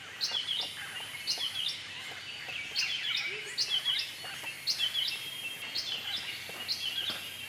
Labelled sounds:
Rose-breasted Chat (Granatellus pelzelni)
- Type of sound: call
- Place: Cidelândia, Reserva da Suzano, Maranhão: BR, Brazil
- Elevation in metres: 320
- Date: 2022-12-03 10:04